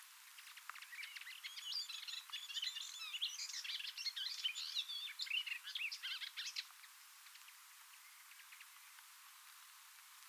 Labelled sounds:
Melodious Warbler (Hippolais polyglotta)
- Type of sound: song
- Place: Ger, Pyrénées-Atlantiques, Aquitaine, France
- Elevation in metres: 420
- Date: 2015-05-03 10:00